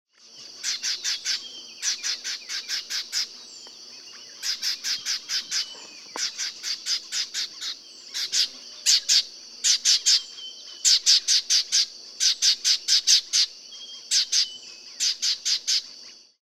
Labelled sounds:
Trilling Cisticola (Cisticola woosnami)